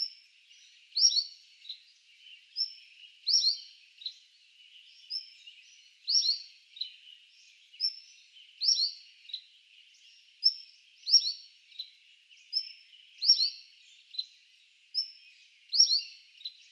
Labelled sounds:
Cordilleran Flycatcher (Empidonax occidentalis)
- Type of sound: song